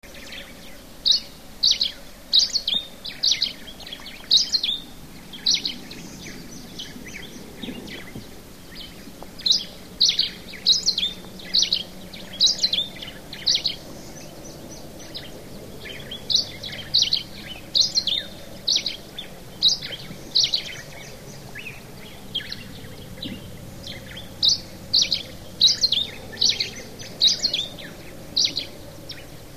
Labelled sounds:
Grey-crested Finch (Lophospingus griseocristatus)
- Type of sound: song
- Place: Potosí: Parinolqui Pampa, Bolivia
- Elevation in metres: 3100
- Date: 1995-04-08